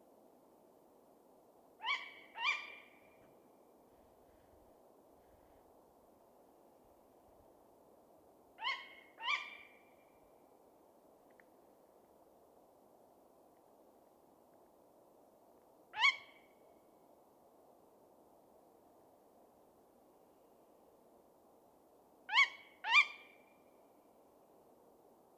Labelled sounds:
Tawny Owl (Strix aluco)
- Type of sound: call